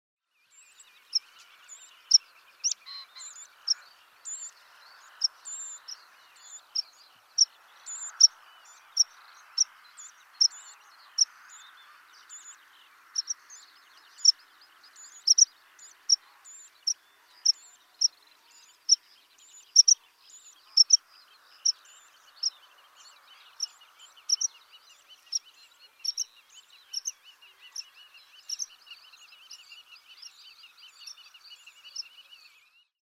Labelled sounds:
Meadow Pipit (Anthus pratensis)
- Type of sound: call
- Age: juvenile
- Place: Hengstdijk, Hulst, Zeeland, Netherlands
- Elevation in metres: 0
- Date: 2019-05-18 06:30
- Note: Calls from inside the meadow grass, possibly with higher-pitched calls from juveniles